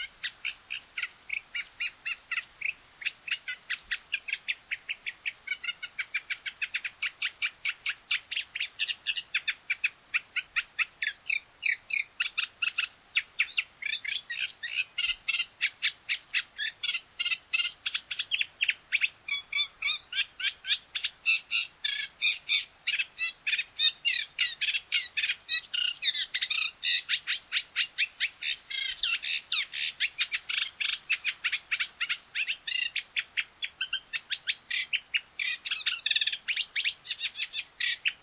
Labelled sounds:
Eurasian Reed Warbler (Acrocephalus scirpaceus)
- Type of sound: song